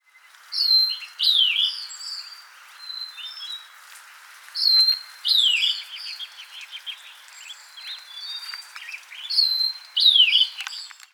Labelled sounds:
Steere's Liocichla (Liocichla steerii)
- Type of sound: song
- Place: Ren’ai Township, Nantou County, Taiwan Province, Taiwan
- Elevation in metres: 1800
- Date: 2017-03-09 09:00